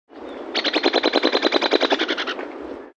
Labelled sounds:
Ladder-backed Woodpecker (Dryobates scalaris)
- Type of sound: song
- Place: Celestun, Yucatan, Mexico